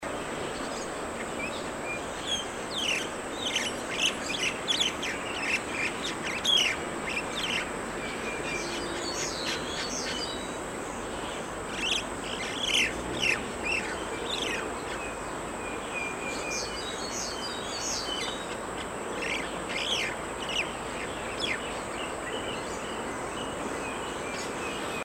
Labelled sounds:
Crested Myna (Acridotheres cristatellus)
- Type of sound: song
- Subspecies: formosanus
- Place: Wanhua District (near Taipei), Taipei City, Taiwan
- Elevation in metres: 10
- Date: 2014-11-28 07:23